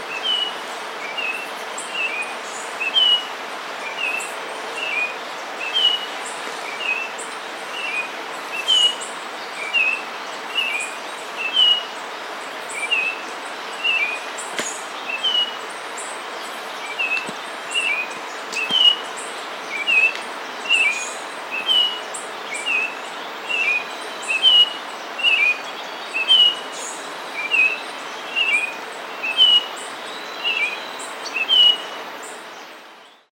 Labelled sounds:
Buff-throated Saltator (Saltator maximus)
- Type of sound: song